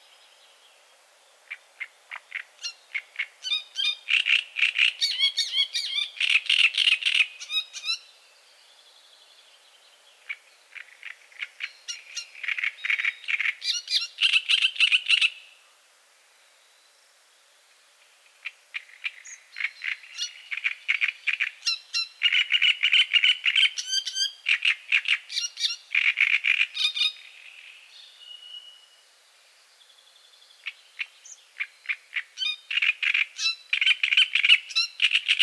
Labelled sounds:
Great Reed Warbler (Acrocephalus arundinaceus)
- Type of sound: song